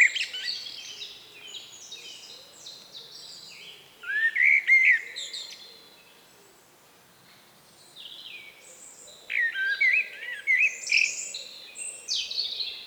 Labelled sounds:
Common Blackbird (Turdus merula)
- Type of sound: song